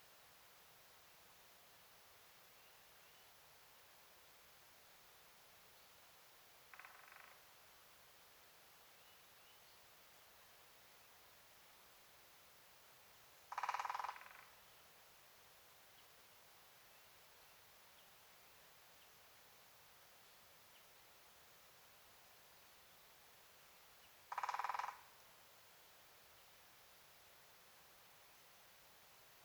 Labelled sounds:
Great Spotted Woodpecker (Dendrocopos major)